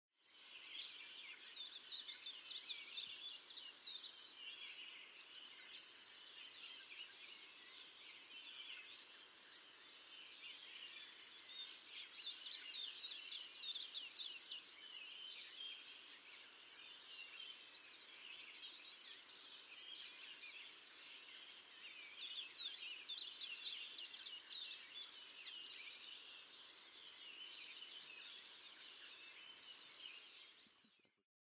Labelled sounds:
African Dusky Flycatcher (Muscicapa adusta)
- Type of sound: song
- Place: Magamba forest reserve, Tanga, Tanzania
- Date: 2019-11-02 05:20